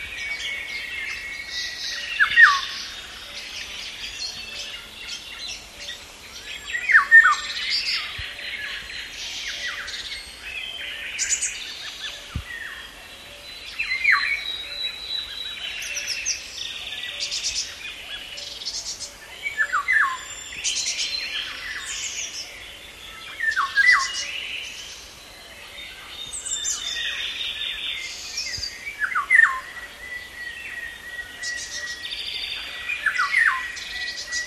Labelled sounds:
Eurasian Golden Oriole (Oriolus oriolus)
- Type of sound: song